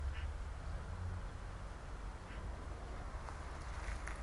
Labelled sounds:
Eurasian Magpie (Pica pica)
- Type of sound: call
- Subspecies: pica
- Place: Gmina Kęty (near Kęty), Powiat oświęcimski, Małopolskie, Poland
- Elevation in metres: 280
- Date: 2022-02-15 13:50